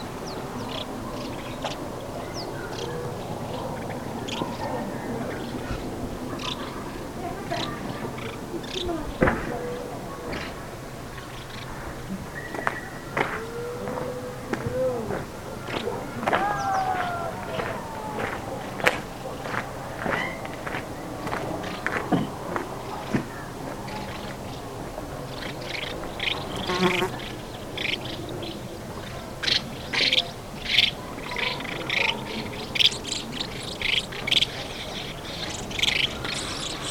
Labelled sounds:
Common House Martin (Delichon urbicum)